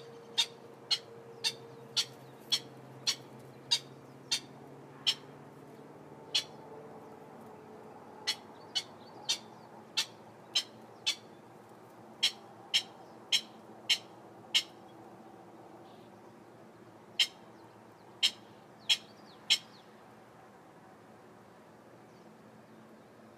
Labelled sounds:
Ridgway's Rail (Rallus obsoletus)
- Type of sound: call